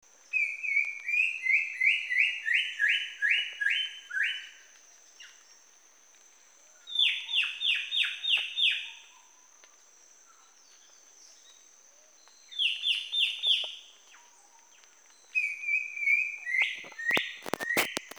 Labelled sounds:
Biak Whistler (Pachycephala melanorhyncha)
- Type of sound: song
- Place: Biak, Indonesia
- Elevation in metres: 70
- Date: 2019-08-22 10:17
- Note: Actually = Biak Whistler, Pachycephala melanorhyncha